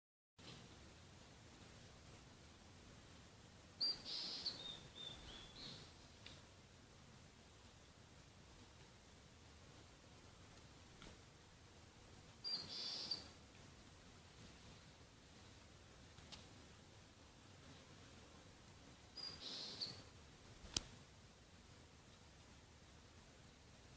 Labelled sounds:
Ochre-rumped Antbird (Drymophila ochropyga)
- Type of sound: song
- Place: Santa Bárbara do Leste, Santa Bárbara do Leste, Minas Gerais, Brazil
- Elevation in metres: 1400
- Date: 2015-01-25 12:30
- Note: mata atlantica, 1200 metros de elevação